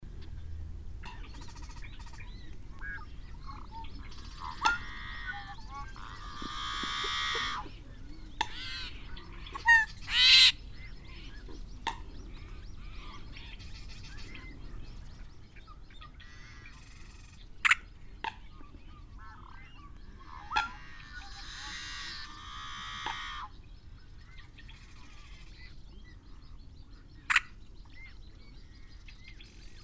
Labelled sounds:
Yellow-headed Blackbird (Xanthocephalus xanthocephalus)
- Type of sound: call, song
- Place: Dyson Lane, Sierra Valley, California, United States
- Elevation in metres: 1500
- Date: 2000-06-11 10:21
- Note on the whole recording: in reeds on edge of open water